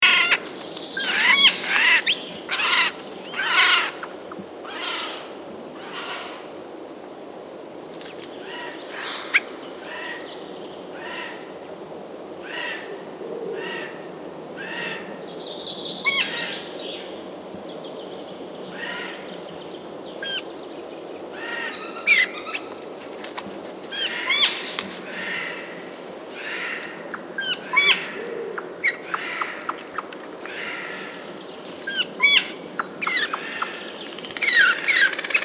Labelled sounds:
Eurasian Jay (Garrulus glandarius)
- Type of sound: call
- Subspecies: glandarius
- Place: Forêt Domaniale de Rambouillet (near Saint-Léger-en-Yvelines), Yvelines, Île-de-France, France
- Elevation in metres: 150
- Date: 2010-03-15 10:30
- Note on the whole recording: A little flock in flight, chasing each others. Very varied calls with a nuptial signification certainly